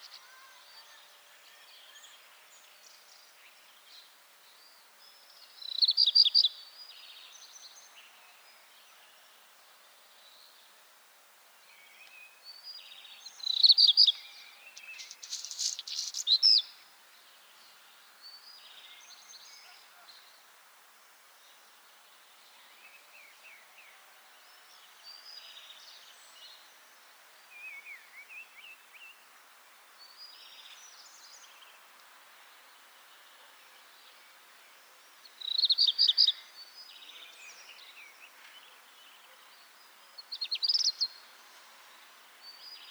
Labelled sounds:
Black Redstart (Phoenicurus ochruros)
- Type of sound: song